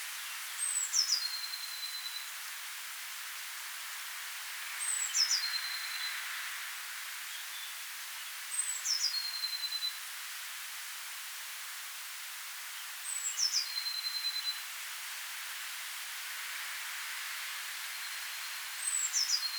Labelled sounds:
Eurasian Blue Tit (Cyanistes caeruleus)
- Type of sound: song